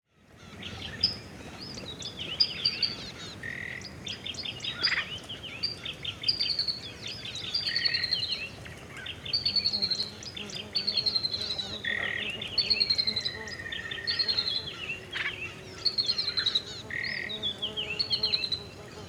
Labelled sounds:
Bar-throated Apalis (Apalis thoracica)
- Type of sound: song
- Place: Makhado Local Municipality (near Louis Trichardt), Vhembe District Municipality, Limpopo, South Africa
- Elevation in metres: 1100
- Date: 2023-09-02 07:30